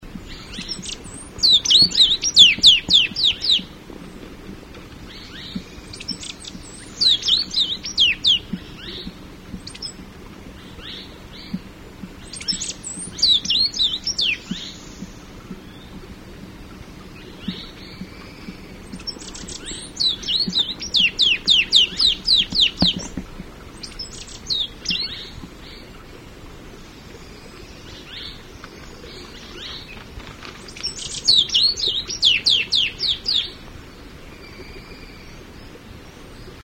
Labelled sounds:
Slaty Brushfinch (Atlapetes schistaceus)
- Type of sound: duet
- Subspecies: schistaceus
- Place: Sucumbíos: 3 km E Santa Bárbara, Ecuador
- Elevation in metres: 2700
- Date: 1991-09-20 06:25